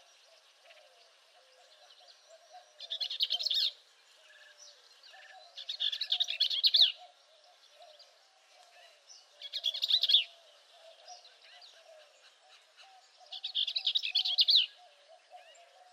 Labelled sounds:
Bell's Vireo (Vireo bellii)
- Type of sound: song